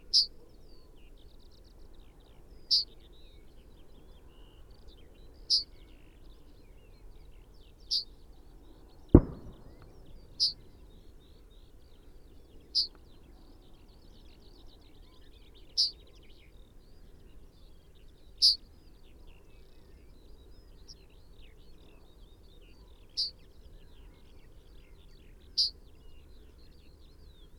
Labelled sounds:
Yellowhammer (Emberiza citrinella)
- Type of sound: call
- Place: Ryedale District (near West Lutton), North Yorkshire, England, United Kingdom
- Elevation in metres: 100
- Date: 2016-04-01 05:52